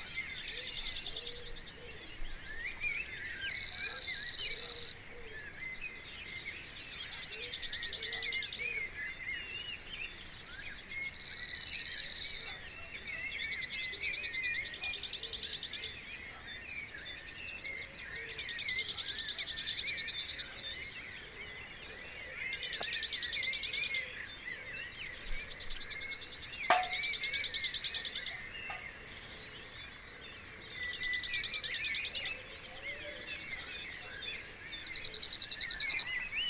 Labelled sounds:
Cirl Bunting (Emberiza cirlus)
- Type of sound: song